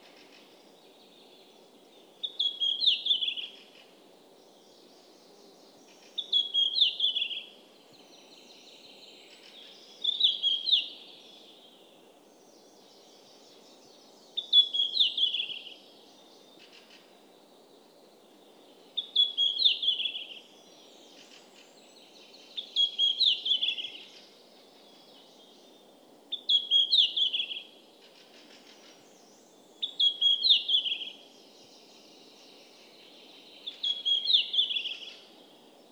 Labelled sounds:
Red-flanked Bluetail (Tarsiger cyanurus)
- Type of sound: song